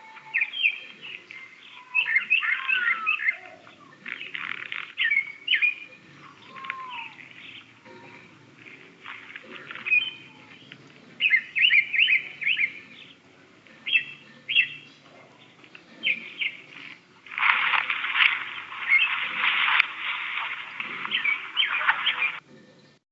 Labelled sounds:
Black Thrush (Turdus infuscatus)
- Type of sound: song